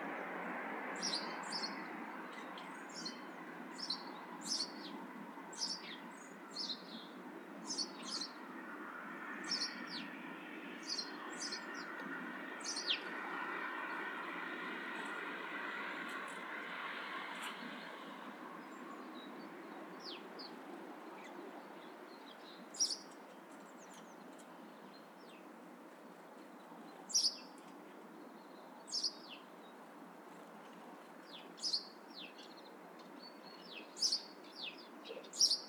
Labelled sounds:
House Sparrow (Passer domesticus)
- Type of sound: call